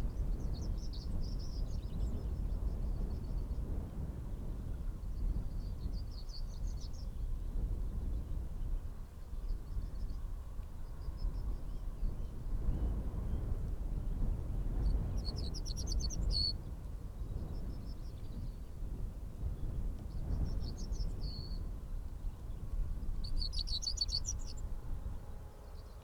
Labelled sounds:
Yellowhammer (Emberiza citrinella)
- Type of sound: song